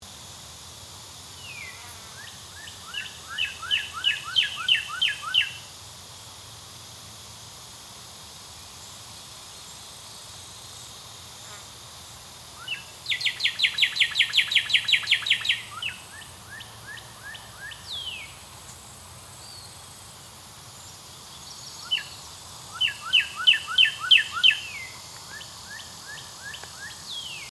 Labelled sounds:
Northern Cardinal (Cardinalis cardinalis)
- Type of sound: song
- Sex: male
- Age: adult
- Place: Tama (near Burlington), Des Moines, Iowa, United States
- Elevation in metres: 220
- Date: 2022-07-19 08:00
- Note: About 10m away in deciduous forest